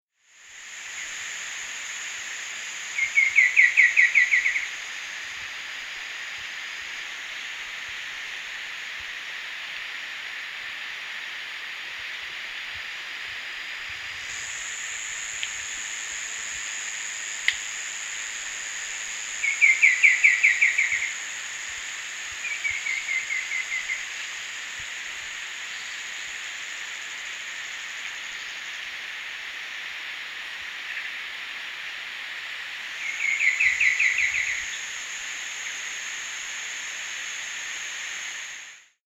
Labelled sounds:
Bicolored Antvireo (Dysithamnus occidentalis)
- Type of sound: song
- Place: PN Tatamá, Montezuma trail near Pueblo Rico, Risaralda, Colombia
- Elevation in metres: 1600
- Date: 2010-01-01 15:20